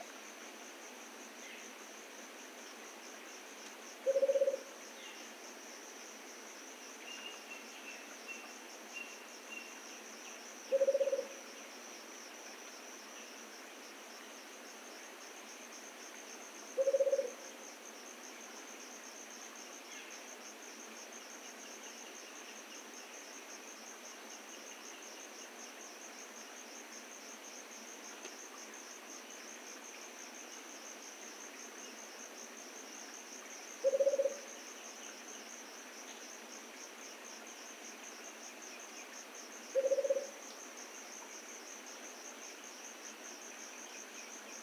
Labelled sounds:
Rufous-capped Motmot (Baryphthengus ruficapillus)
- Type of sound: song